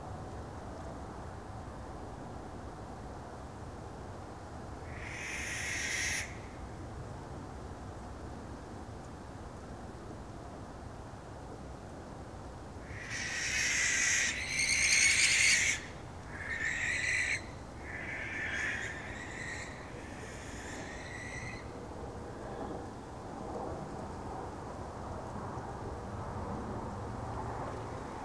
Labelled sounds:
Western Barn Owl (Tyto alba)
- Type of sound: nocturnal flight call, song
- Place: Arrondissement de la Rochelle (near Saint-Xandre), Charente-Maritime, Nouvelle-Aquitaine, France
- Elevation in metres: 20
- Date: 2023-11-23 01:02